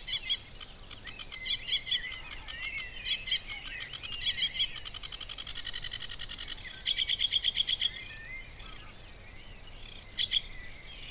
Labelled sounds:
Sedge Warbler (Acrocephalus schoenobaenus)
- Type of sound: song